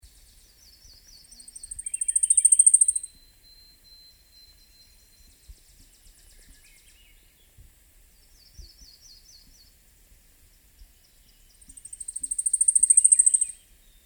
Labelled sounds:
Blackpoll Warbler (Setophaga striata)
- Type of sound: song
- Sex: male
- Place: Opportunity No. 17 (near Slave Lake), Division No. 17, Alberta, Canada
- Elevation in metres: 700
- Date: 2014-05-31 08:31
- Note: Bird was seen in a ~20 yr old Jackpine/Poplar cutblock singing at the top of a 3-meter tall Jackpine around 10 meters away